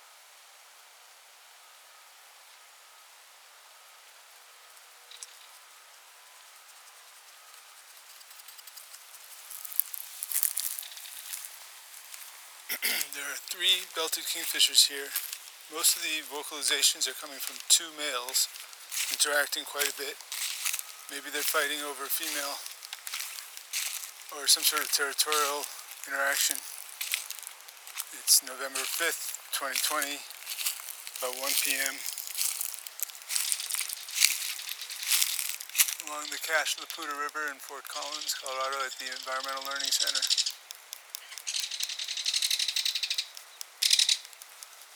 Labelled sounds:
Belted Kingfisher (Megaceryle alcyon)